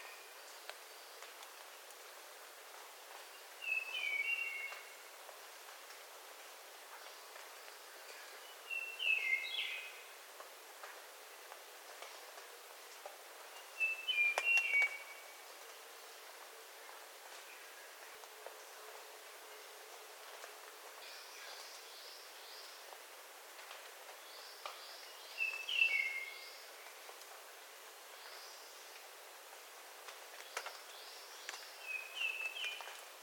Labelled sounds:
Olive-flanked Ground Robin (Cossypha anomala)
- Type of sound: song